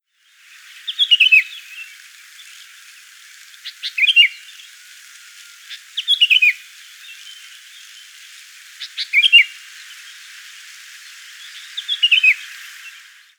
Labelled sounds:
Sooty-headed Bulbul (Pycnonotus aurigaster)
- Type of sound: song
- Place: Secret Bay, Gilimanuk, Jembrana, Bali, Indonesia
- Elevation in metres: 10
- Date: 2019-06-12 10:00
- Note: singing from electricity line at 2.5 m height on the edge of scrub habitat and the side of a paved road